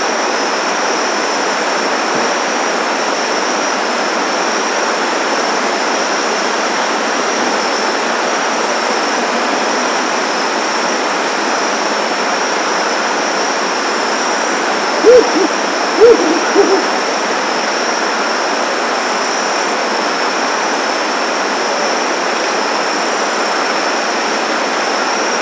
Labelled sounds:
African Wood Owl (Strix woodfordii)
- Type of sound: song